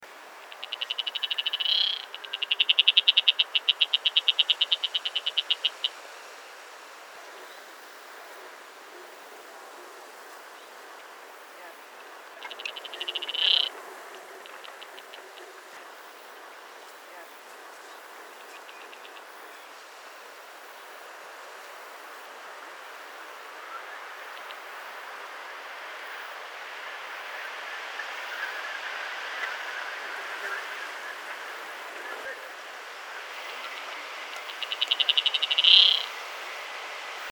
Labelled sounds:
Rufous-tailed Plantcutter (Phytotoma rara)
- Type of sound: song
- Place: Estero Caulin, Chiloe Island, X Region, Chile
- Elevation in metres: 0
- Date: 2010-02-05 14:00
- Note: heavy wind noise partially filtered out